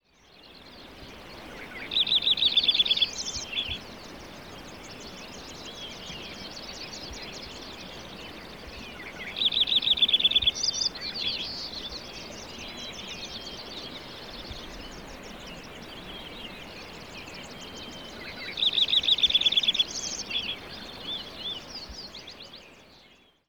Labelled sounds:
Lincoln's Sparrow (Melospiza lincolnii)
- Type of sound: song
- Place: Trujillo Meadows CG, Conejos County, Colorado, United States
- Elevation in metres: 3100
- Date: 2016-06-12 05:12
- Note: Bird singing from a wet area as it drained out of the campground